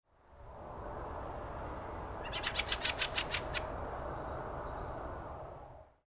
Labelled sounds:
Fieldfare (Turdus pilaris)
- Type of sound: call
- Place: Krywlany, Białystok, Podlaskie Voivodeship, Poland
- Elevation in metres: 150
- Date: 2015-02-10 11:30